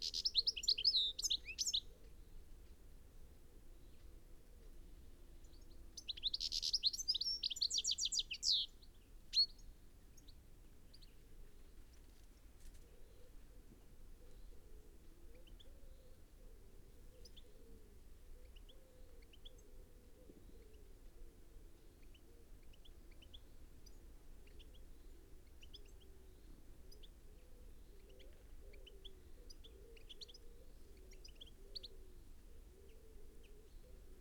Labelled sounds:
European Goldfinch (Carduelis carduelis)
- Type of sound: song